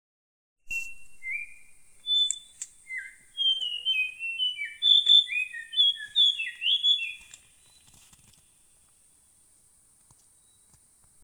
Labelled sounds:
White-browed Shortwing (Brachypteryx montana)
- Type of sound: song
- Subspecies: montana
- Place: Gunung Papandayan, Garut, West Java, Indonesia
- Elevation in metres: 2200
- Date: 2013-07-07 15:46
- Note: I assume it's another variation song of Brachypteryx montana. Please correct if wrong Habitat: Primary forest